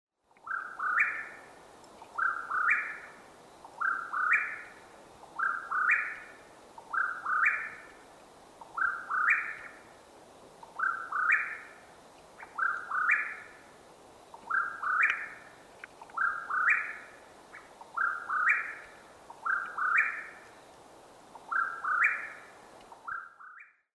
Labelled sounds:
Mexican Whip-poor-will (Antrostomus arizonae)
- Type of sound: song
- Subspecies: arizonae
- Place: Arcadia Campground, Pinalenos, Graham County, Arizona, United States
- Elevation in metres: 2040
- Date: 2009-06-06 22:30